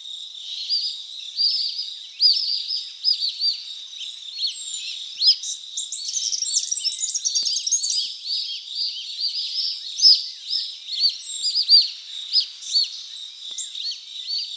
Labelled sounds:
Alpine Swift (Tachymarptis melba)
- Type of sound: flight call